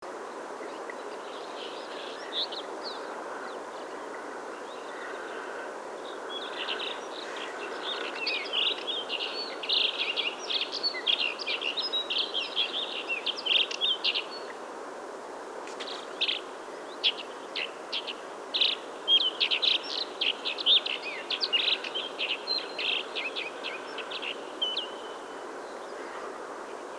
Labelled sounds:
Alpine Accentor (Prunella collaris)
- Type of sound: song
- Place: La Vanoise National Park (near Termignon), Savoie, Rhone-Alpes, France
- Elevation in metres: 2800
- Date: 2013-06-25 06:00